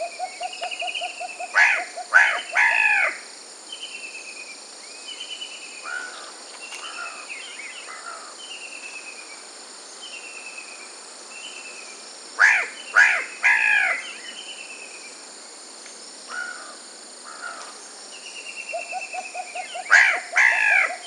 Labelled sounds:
Small Crow (Corvus samarensis)
- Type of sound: call